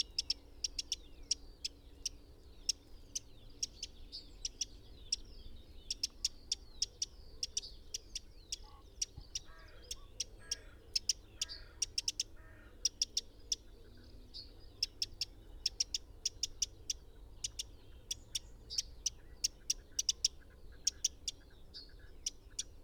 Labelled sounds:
Eurasian Wren (Troglodytes troglodytes)